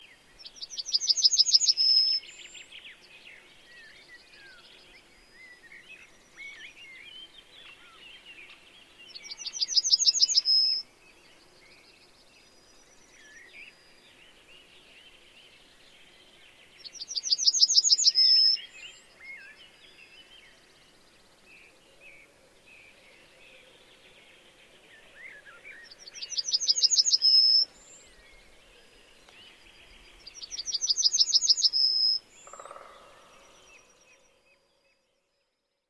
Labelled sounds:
Yellowhammer (Emberiza citrinella)
- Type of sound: song
- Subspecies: citrinella
- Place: Gmina Narewka (near Eliaszuki), hajnowski, podlaskie, Poland
- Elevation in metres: 160
- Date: 2019-05-04 19:30